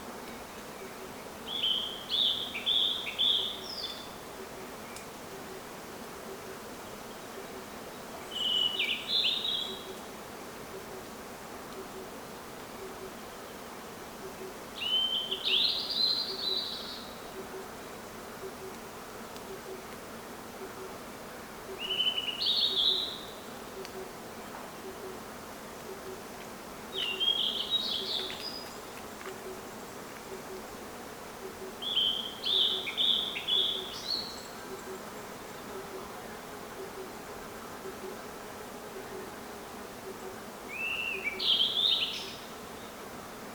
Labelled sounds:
Yellow-rumped Flycatcher (Ficedula zanthopygia)
- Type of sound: song